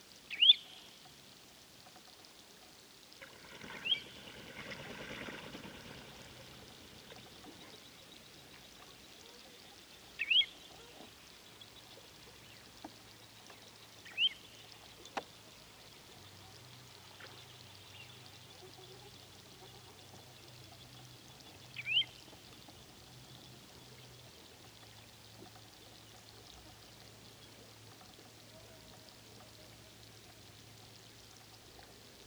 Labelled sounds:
Pacific Golden Plover (Pluvialis fulva)
- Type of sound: nocturnal flight call